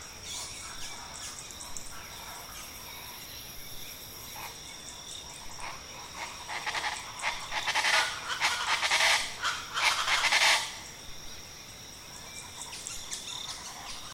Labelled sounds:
Colombian Chachalaca (Ortalis columbiana)
- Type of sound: song